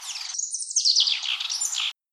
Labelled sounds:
House Wren (Troglodytes aedon)
- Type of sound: song
- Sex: female
- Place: Prairieville (near Delton), Barry County, Michigan, United States
- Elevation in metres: 300
- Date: 2011-07-03 9:00
- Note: Clipped and cleaned example of female house wren song. Background noise filtered out. Female was clearly visible and identified using unique leg band colors by recordist sitting quietly 15m away. This particular song was given 2.5 min after the end of female house wren playback. Female sang multiple songs during and after playback. Male was nearby singing softly. Recorded on the day of the female's first egg. Female was at least 1 year old. Song type: "complex song"